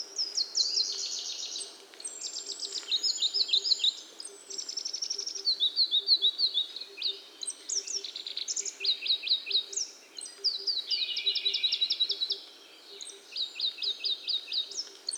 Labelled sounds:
Pallas's Leaf Warbler (Phylloscopus proregulus)
- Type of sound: song